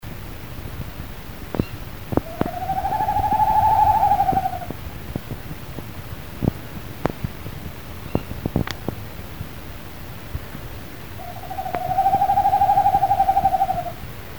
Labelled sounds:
Tawny Owl (Strix aluco)
- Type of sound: call
- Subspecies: aluco
- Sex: male
- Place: Skibby, Frederikssund Municipality, Capital Region of Denmark, Denmark
- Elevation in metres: 10
- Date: 2019-05-22 22:21
- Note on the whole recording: Tawny Owl (likely male) inspecting nestbox - sitting in the entrance hole and looking out. Recording made with RecForge II app on my Samsung Smartphone. Distance to bowl less than 15 m